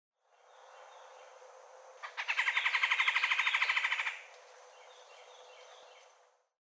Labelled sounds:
Red-bellied Woodpecker (Melanerpes carolinus)
- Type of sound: call
- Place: Oak Hammock Trail, Merritt Island NWR, Brevard County, Florida, United States
- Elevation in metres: 0
- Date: 2013-09-25 08:32